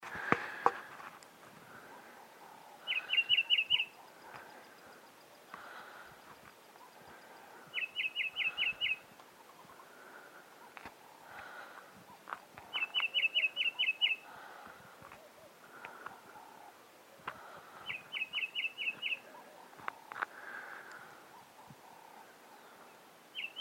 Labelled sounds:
Ashy Tit (Melaniparus cinerascens)
- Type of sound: call
- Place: Cypherwater hills, Brandfort, Free State, South Africa
- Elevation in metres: 1500
- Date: 2017-09-14 08:30